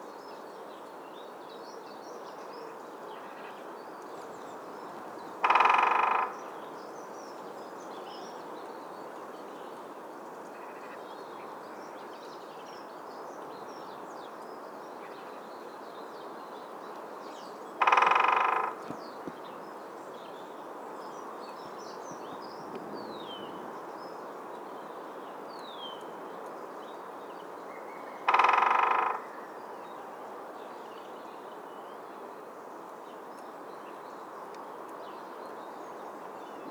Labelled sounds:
Great Spotted Woodpecker (Dendrocopos major)
- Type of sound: drumming